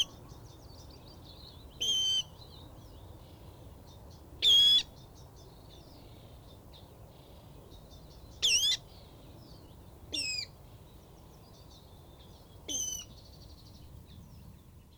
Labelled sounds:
Water Rail (Rallus aquaticus)